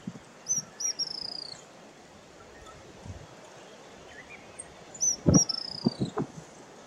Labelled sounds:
Straneck's Tyrannulet (Serpophaga griseicapilla)
- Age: adult
- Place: Rincón de los Ciervos, Departamento de Artigas, Uruguay
- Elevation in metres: 60
- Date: 2021-08-19 16:00